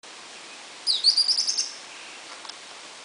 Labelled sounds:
Violet Cuckoo (Chrysococcyx xanthorhynchus)
- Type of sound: song
- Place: Nabagram, North and Middle Andaman, Andaman and Nicobar Islands, India
- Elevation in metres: 0
- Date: 2011-03-09 11:00
- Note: a single male sighted calling